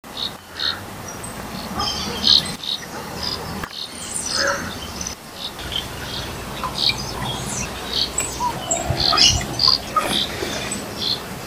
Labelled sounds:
White-rumped Swallow (Tachycineta leucorrhoa)
- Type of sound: call
- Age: juvenile
- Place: Reserva do Setor Sítio de Recreio Caraíbas-Goiânia, Goiás, Brazil
- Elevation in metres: 750
- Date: 2018-11-26 11:03
- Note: Filhotes sendo alimentados pelos pais em uma cerca de arame de pasto